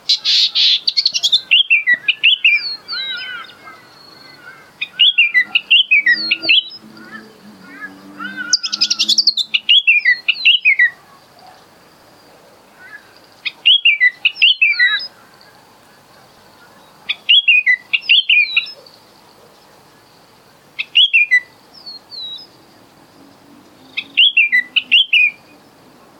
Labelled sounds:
Chestnut-vented Warbler (Curruca subcoerulea)
- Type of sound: call
- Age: adult
- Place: City of Matlosana (near Klerksdorp), Southern DC, North West, South Africa
- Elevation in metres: 1300
- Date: 2019-12-08 17:30
- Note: Bird calling after three days of rain